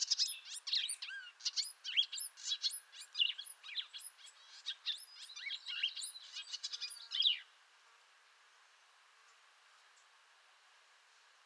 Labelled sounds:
Plumbeous Vireo (Vireo plumbeus)